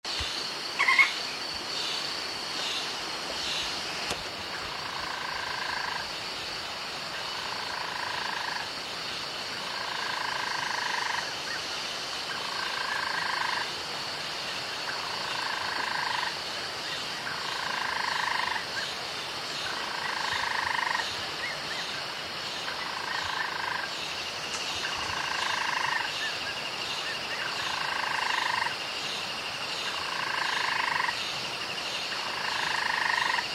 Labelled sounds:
Stiles's Tapaculo (Scytalopus stilesi)
- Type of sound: song
- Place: RNA Arrierito Antioqueño, Anorí, Antioquia, Colombia
- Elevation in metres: 1600
- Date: 2007-06-09